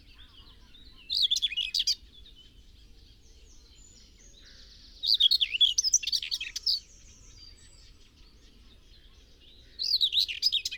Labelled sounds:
Common Whitethroat (Curruca communis)
- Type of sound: song